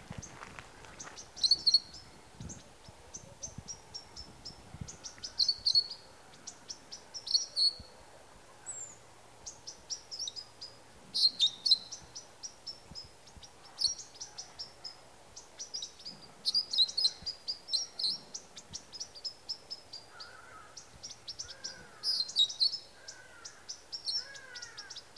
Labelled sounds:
Meyer's Parrot (Poicephalus meyeri)
- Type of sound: call